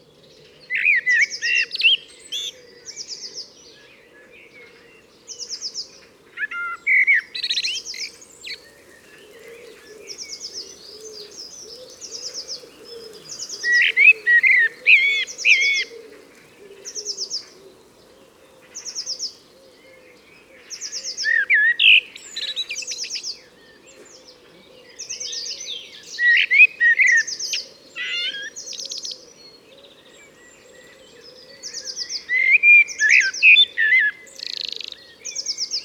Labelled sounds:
Common Blackbird (Turdus merula)
- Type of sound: song